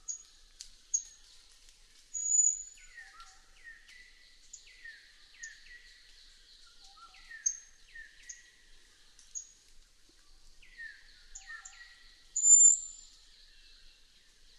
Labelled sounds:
Green Twinspot (Mandingoa nitidula)